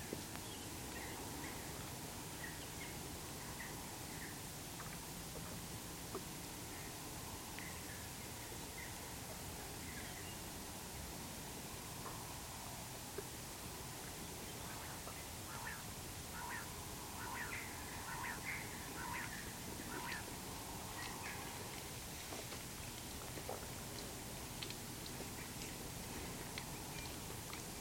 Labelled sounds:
Common Quail (Coturnix coturnix)
- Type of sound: song